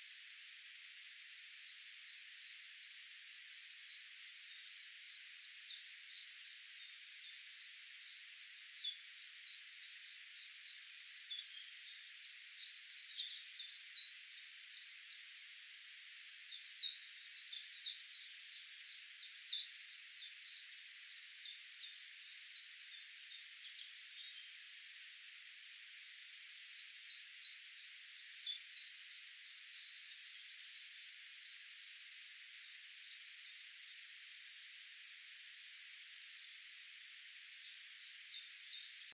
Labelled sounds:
Common Chiffchaff (Phylloscopus collybita)